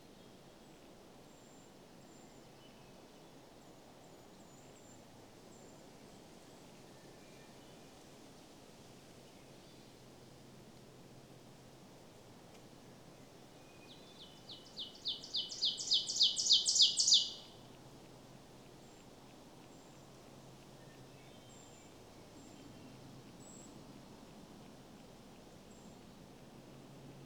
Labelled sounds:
Ovenbird (Seiurus aurocapilla)
- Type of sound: song